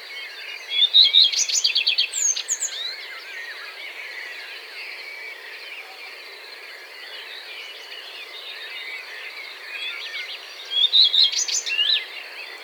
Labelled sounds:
Common Redstart (Phoenicurus phoenicurus)
- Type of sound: song